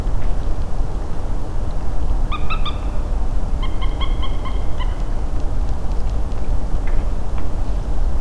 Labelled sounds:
Common Moorhen (Gallinula chloropus)
- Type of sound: nocturnal flight call
- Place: Arrondissement de Tulle (near Tulle), Corrèze, Nouvelle-Aquitaine, France
- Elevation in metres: 320
- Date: 2024-03-04 23:41